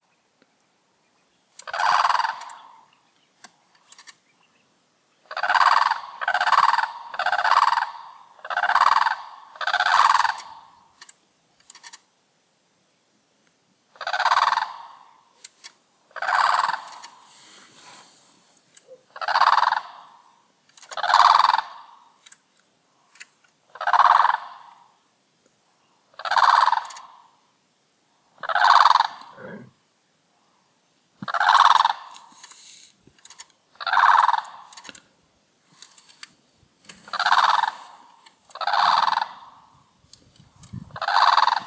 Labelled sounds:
Blue Crane (Grus paradisea)
- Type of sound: call
- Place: Impendle, Indlovu DC, KwaZulu-Natal, South Africa
- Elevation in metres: 1300
- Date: 2014-08-09 15:30
- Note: A pair displaying